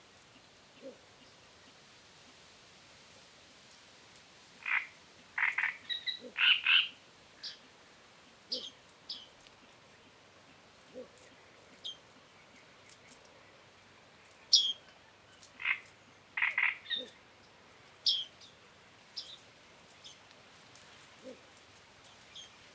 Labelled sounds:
Great Reed Warbler (Acrocephalus arundinaceus)